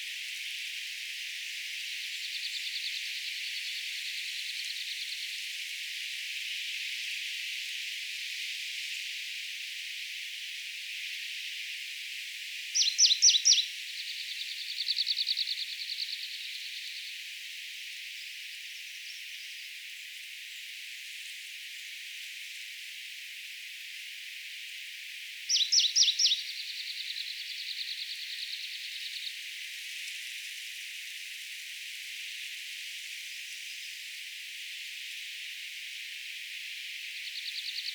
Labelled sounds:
Dusky Warbler (Phylloscopus fuscatus)
- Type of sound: song